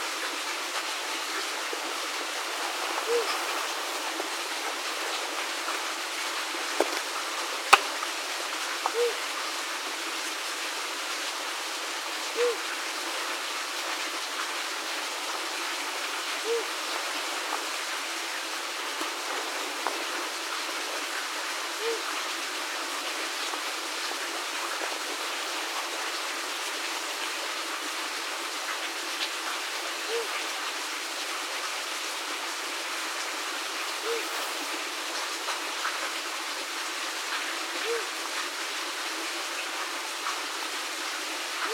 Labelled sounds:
Flammulated Owl (Psiloscops flammeolus)
- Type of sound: song